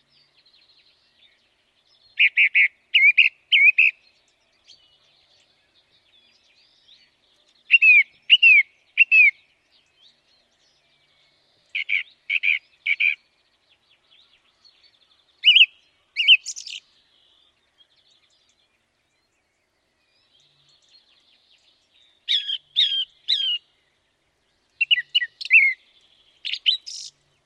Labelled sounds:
Song Thrush (Turdus philomelos)
- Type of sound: song